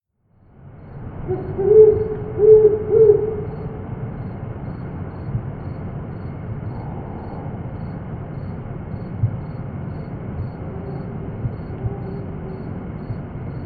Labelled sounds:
Great Horned Owl (Bubo virginianus)
- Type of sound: song
- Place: Bisbee, Cochise County, Arizona, United States
- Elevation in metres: 1600
- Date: 2017-07-18 22:30
- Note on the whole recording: Natural song from distant bird. Low-pass filter removed crickets